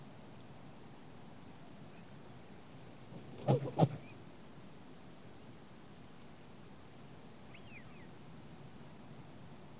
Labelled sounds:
Mute Swan (Cygnus olor)
- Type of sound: Double wing flap
- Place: Barleycove, County Cork, Ireland
- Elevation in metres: 0
- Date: 2022-12-11 08:00